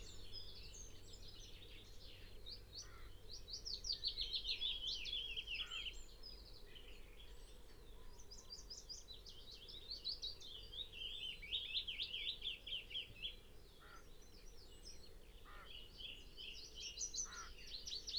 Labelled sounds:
Willow Warbler (Phylloscopus trochilus)
- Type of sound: song
- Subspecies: trochilus
- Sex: male
- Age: adult
- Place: Ryedale District, (near West Lutton), North Yorkshire, England, United Kingdom
- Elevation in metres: 100
- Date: 2022-04-15 06:14